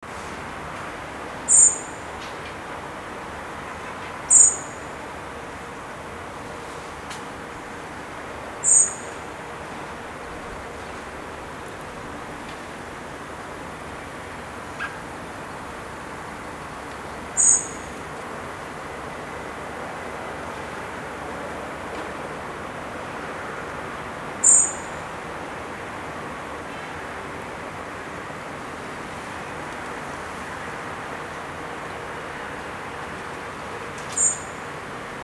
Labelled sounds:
Common Blackbird (Turdus merula)
- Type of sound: 2 call types
- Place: Galata, Istanbul, Turkey
- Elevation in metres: 80
- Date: 2006-10-20 09:30
- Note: Presumed to be stopped off migrants